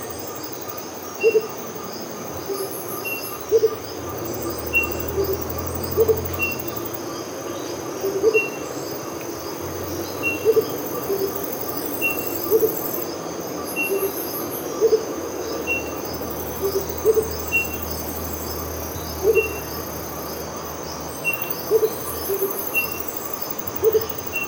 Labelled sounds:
Amazonian Motmot (Momotus momota)
- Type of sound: song